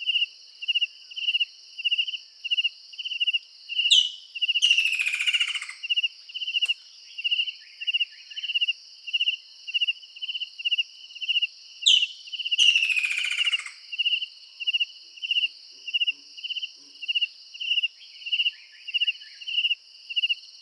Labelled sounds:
Woodland Kingfisher (Halcyon senegalensis)
- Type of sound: call